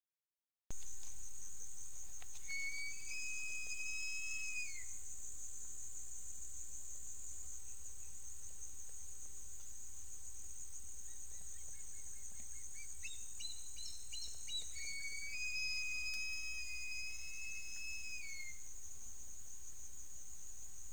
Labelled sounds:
Great Black Hawk (Buteogallus urubitinga)
- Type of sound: call
- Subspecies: urubitinga
- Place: Plaza de Armas, Alvarado Veracruz, Mexico
- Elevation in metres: 1
- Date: 2013-01-15 11:30
- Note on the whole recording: was in the top of a Red Mangrove, very gray face no body molt seen